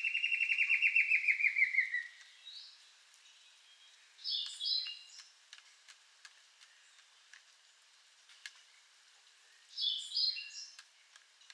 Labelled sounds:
Ivory-billed Woodcreeper (Xiphorhynchus flavigaster)
- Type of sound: song